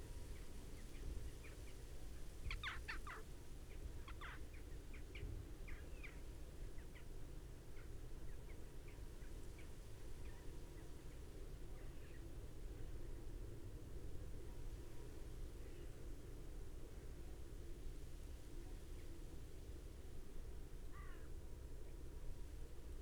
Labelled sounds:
Western Jackdaw (Coloeus monedula)
- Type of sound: call, flight call
- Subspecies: monedula
- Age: adult
- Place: Ryedale District (near West Lutton), North Yorkshire, England, United Kingdom
- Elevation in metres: 80
- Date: 2024-01-14 08:18
- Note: Rook call ... not edited ... background noise